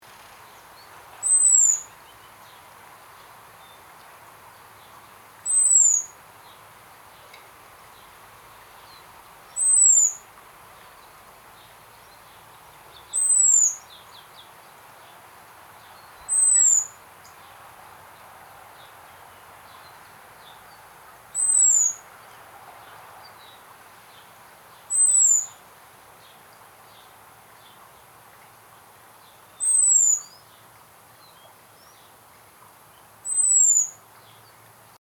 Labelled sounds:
American Robin (Turdus migratorius)
- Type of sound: alarm call
- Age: adult
- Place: Rivermount Park (near Reno), Washoe County, Nevada, United States
- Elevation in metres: 1400
- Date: 2022-07-10 13:30
- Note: About 10m away in suburban yard